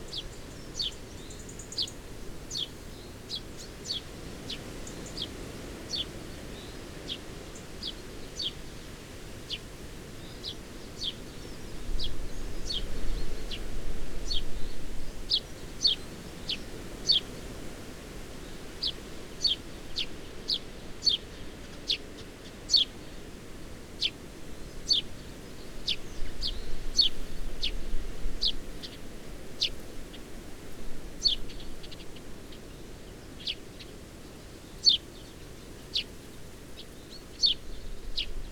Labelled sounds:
Eurasian Tree Sparrow (Passer montanus)
- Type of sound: call, flight call
- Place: Ryedale District (near West Heslerton), North Yorkshire, England, United Kingdom
- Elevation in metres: 170
- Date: 2017-07-19 07:58